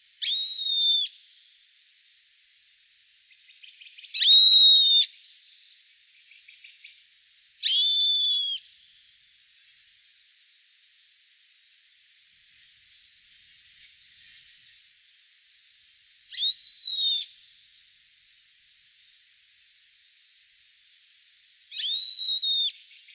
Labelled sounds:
Striated Earthcreeper (Geocerthia serrana)
- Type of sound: call